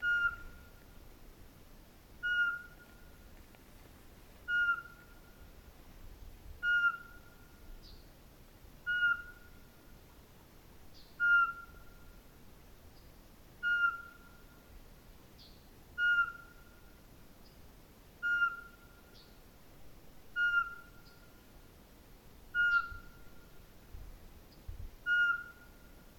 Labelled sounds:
Eurasian Pygmy Owl (Glaucidium passerinum)